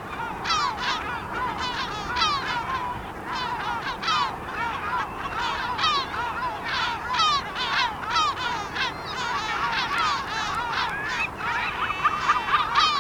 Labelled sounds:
Lesser Black-backed Gull (Larus fuscus)